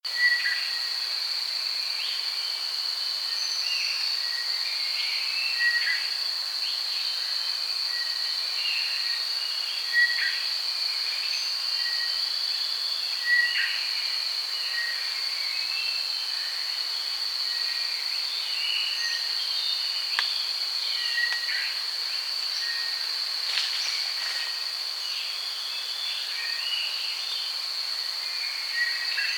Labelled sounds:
Dark Batis (Batis crypta)
- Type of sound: call
- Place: Nyumbanitu, Udzungwa Mts, Iringa Region, Tanzania
- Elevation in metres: 1720
- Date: 1992-03-24 06:32